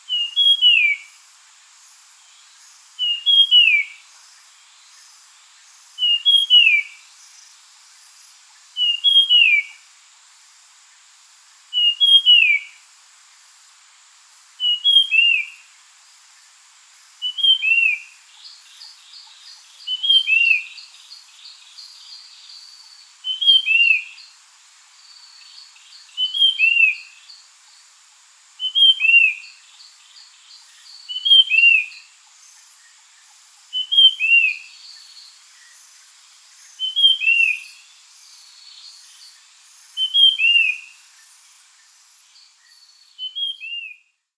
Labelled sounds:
Puff-throated Babbler (Pellorneum ruficeps)
- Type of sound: subsong